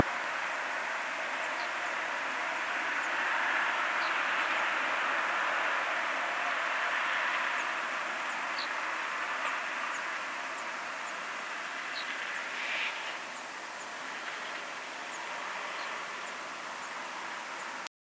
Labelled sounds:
Corn Bunting (Emberiza calandra)
- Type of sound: nocturnal flight call
- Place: Solsonès (near Solsona), Lleida, Catalunya, Spain
- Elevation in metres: 700
- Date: 2022-01-28 07:30